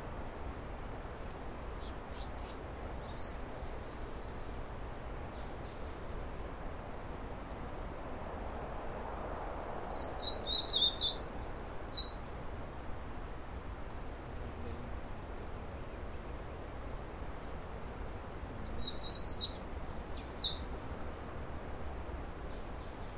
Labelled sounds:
Golden-crowned Warbler (Basileuterus culicivorus)
- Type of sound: song